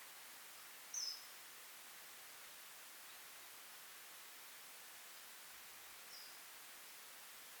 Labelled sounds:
Common Kingfisher (Alcedo atthis)
- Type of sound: call
- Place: Pradelle, Drôme, Auvergne-Rhône-Alpes, France
- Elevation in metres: 500
- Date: 2020-09-02 06:45